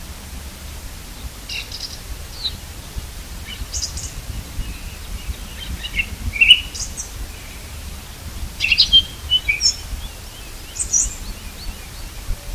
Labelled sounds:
Song Thrush (Turdus philomelos)
- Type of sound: song